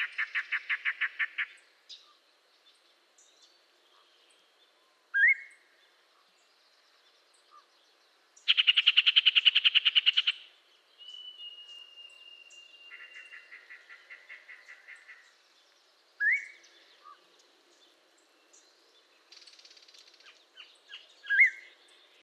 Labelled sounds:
Yellow-breasted Chat (Icteria virens)
- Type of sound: song